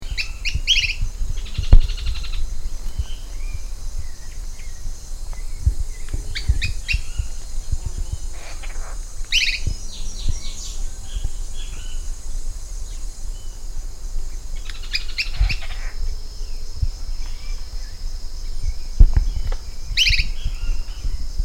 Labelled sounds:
Stripe-necked Tody-Tyrant (Hemitriccus striaticollis)
- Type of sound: song
- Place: Brazil Tocantins, Brazil
- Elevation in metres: 280
- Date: 2009-10-09 09:00